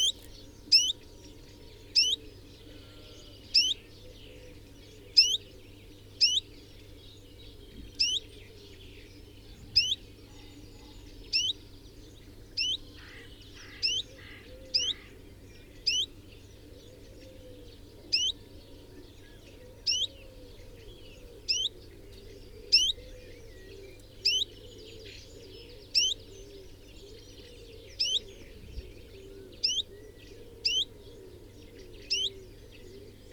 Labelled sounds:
Common Chiffchaff (Phylloscopus collybita)
- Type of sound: call